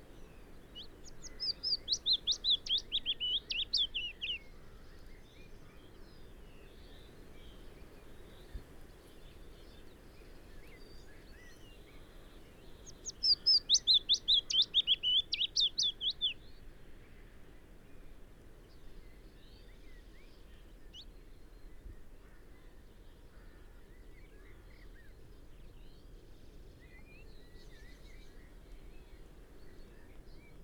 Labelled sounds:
Willow Warbler (Phylloscopus trochilus)
- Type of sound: song